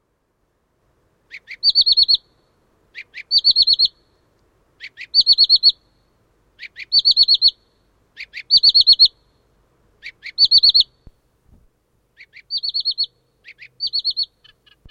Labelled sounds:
Blyth's Reed Warbler (Acrocephalus dumetorum)
- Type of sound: song